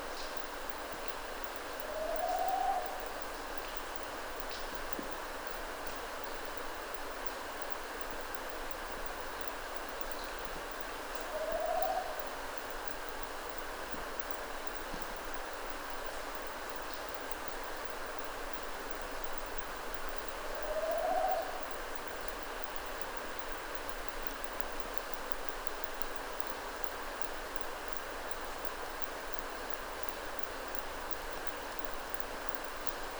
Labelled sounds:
Tawny Owl (Strix aluco)
- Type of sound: call
- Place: Galez, Hautes-Pyrénées, Occitanie, France
- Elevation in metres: 460
- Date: 2019-12-24 02:58